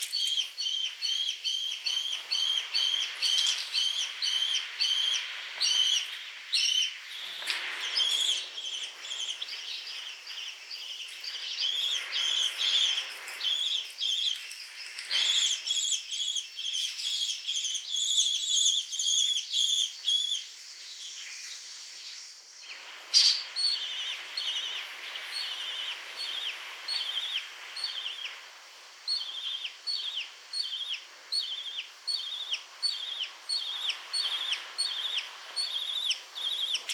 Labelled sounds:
Lesser Kestrel (Falco naumanni)
- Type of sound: begging call, call
- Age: juvenile
- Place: Saint-Pons-de-Mauchiens, Hérault, Occitanie, France
- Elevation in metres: 90
- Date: 2017-07-02 09:00